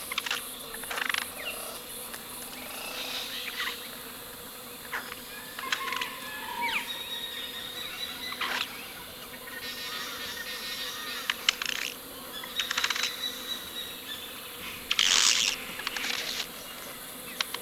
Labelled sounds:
Regent Bowerbird (Sericulus chrysocephalus)
- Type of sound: song